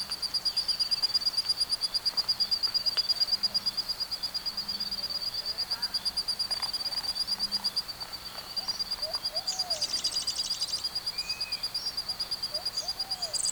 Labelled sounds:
Yellow-faced Grassquit (Tiaris olivaceus)
- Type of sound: song